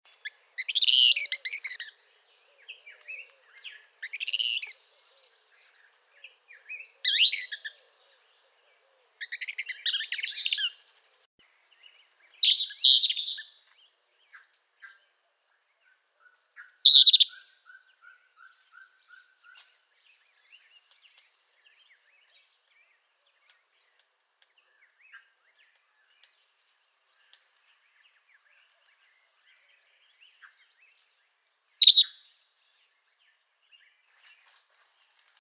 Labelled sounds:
Thick-billed Kingbird (Tyrannus crassirostris)
- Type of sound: call, interaction calls
- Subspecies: pompalis
- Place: Cañón Cieneguilla, Alamos, Sonora, MX, Mexico
- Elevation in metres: 400
- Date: 2018-07-22 05:57